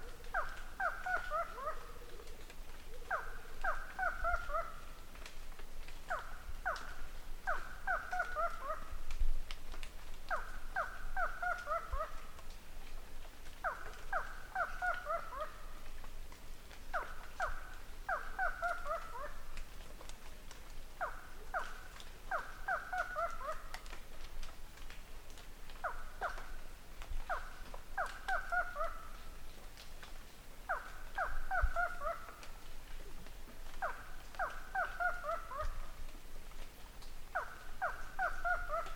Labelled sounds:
Cryptic Forest Falcon (Micrastur mintoni)